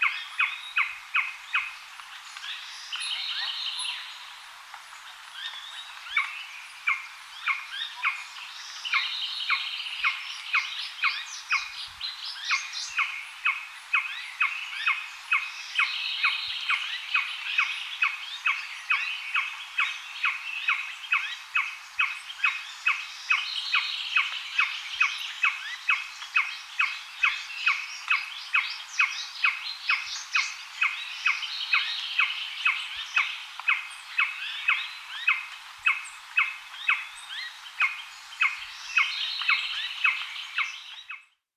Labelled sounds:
Rufous-vented Tapaculo (Scytalopus femoralis)